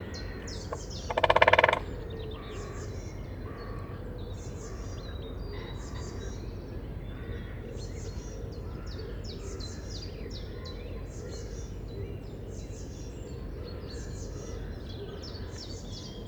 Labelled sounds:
Great Spotted Woodpecker (Dendrocopos major)
- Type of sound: drumming
- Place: near Moor Monkton, North Yorkshire, England, United Kingdom
- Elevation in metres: 10
- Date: 2022-04-09 06:00